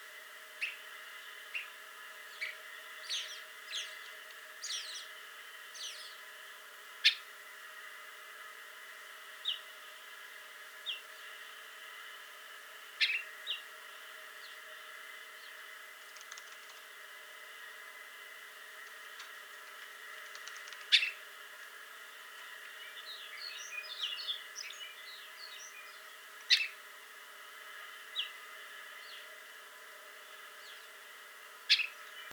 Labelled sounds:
Grey-crowned Rosy Finch (Leucosticte tephrocotis)
- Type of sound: call